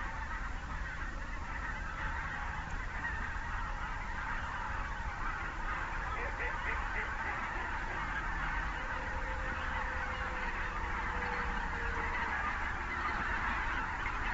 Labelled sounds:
Greater White-fronted Goose (Anser albifrons)
- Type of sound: call